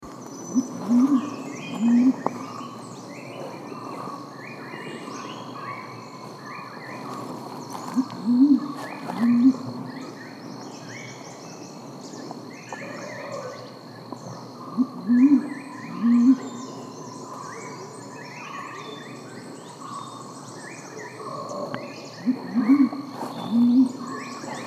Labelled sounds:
Malabar Imperial Pigeon (Ducula cuprea)
- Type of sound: call, song
- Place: Dedorem, Mhadei WLS, Satari - Goa, India
- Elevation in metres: 170
- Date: 2014-03-23 07:53